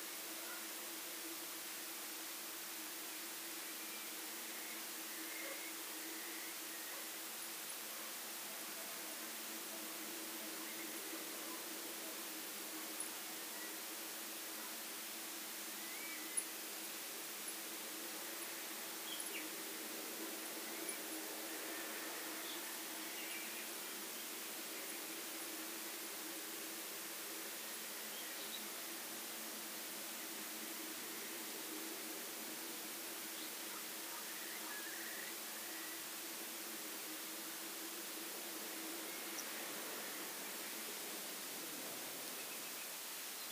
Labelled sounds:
Eurasian Whimbrel (Numenius phaeopus)
- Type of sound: nocturnal flight call